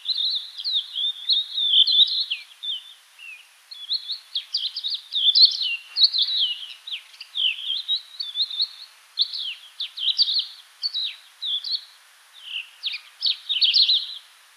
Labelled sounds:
Crested Lark (Galerida cristata)